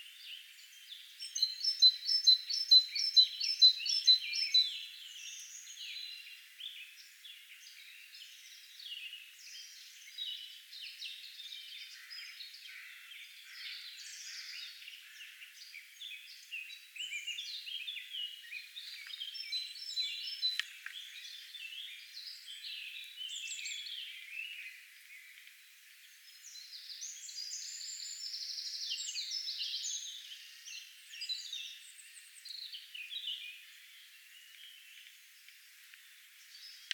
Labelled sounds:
Great Tit (Parus major)
- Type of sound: song